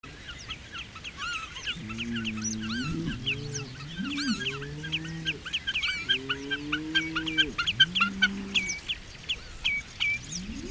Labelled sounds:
Common Snipe (Gallinago gallinago)
- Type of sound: call
- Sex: female
- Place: Khvadukasy, Krasnochetayskiy rayon, Chuvashia, Russian Federation
- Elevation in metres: 60
- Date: 2017-05-27 07:00